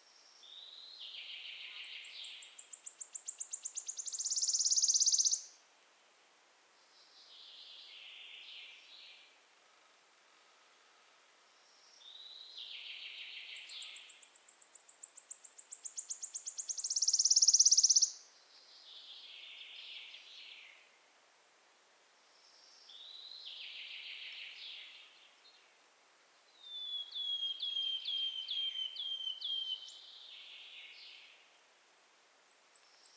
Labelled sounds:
Wood Warbler (Phylloscopus sibilatrix)
- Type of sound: song